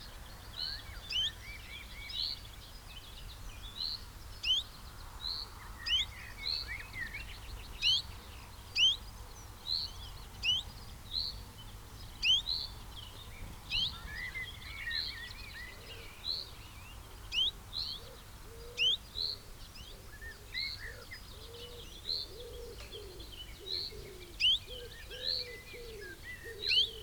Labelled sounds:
Common Chiffchaff (Phylloscopus collybita)